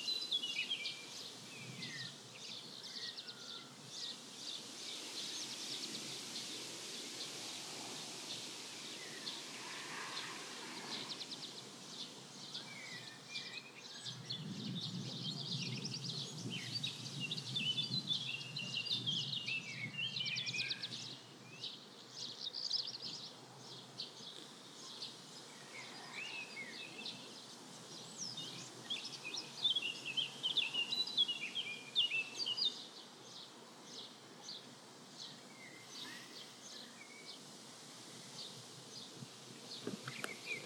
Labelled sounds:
Common Blackbird (Turdus merula)
- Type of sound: song